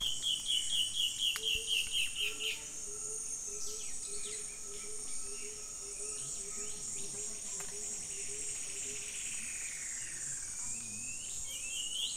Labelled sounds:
Black-faced Antbird (Myrmoborus myotherinus)
- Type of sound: song
- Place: Sinchichicta 1, Orellana, Ecuador
- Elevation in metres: 220
- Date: 2014-08-03 15:00